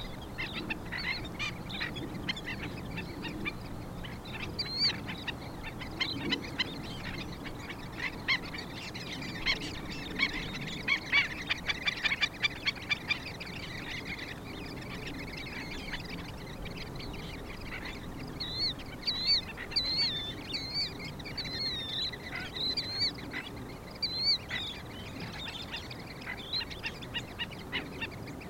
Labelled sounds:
Killdeer (Charadrius vociferus)
- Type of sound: call